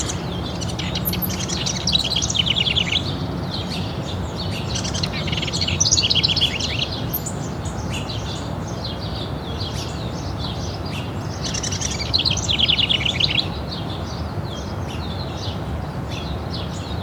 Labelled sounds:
House Wren (Troglodytes aedon)
- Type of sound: song
- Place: Universidad Michoacana university campus, Morelia, Mexico
- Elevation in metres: 1900
- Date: 2012-04-12 10:00